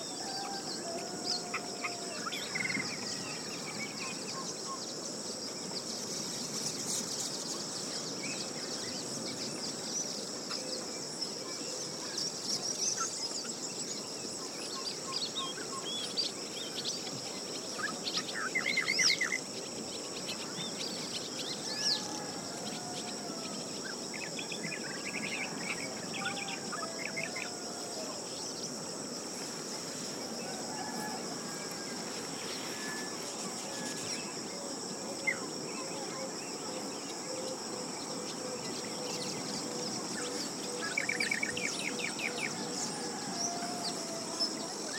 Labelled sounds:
Lesser Swamp Warbler (Acrocephalus gracilirostris)
- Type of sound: song